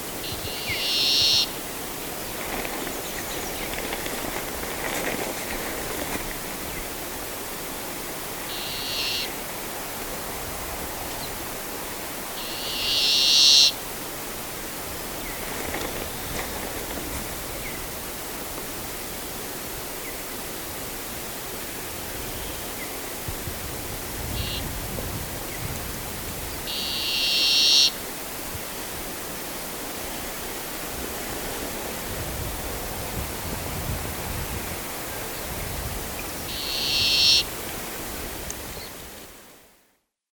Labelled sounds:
Plumbeous Sierra Finch (Geospizopsis unicolor)
- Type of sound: song